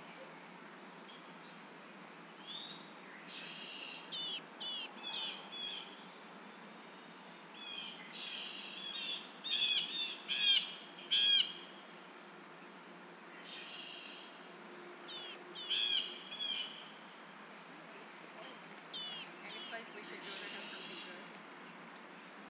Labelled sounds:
Blue-grey Gnatcatcher (Polioptila caerulea)
- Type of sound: song